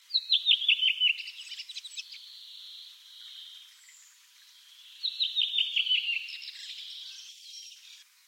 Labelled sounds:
Redwing (Turdus iliacus)
- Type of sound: dialect, song
- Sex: male
- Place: Åsen, Bardu, Troms, Norway
- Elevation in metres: 130
- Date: 2014-05-30 06:00